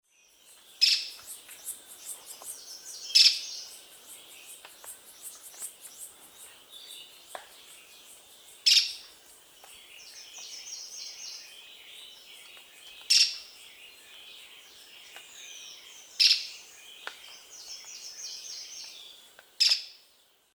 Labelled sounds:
Streak-capped Treehunter (Thripadectes virgaticeps)
- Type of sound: call
- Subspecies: sumaco
- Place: Napo: 'Cabañas San Isidro', 1-2 km SW Cosanga, Ecuador
- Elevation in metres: 2050